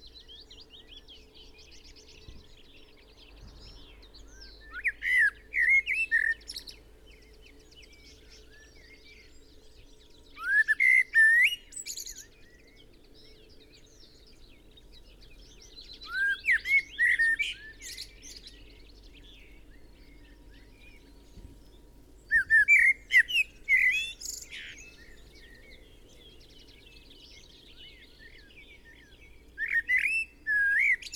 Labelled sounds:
Common Blackbird (Turdus merula)
- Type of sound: song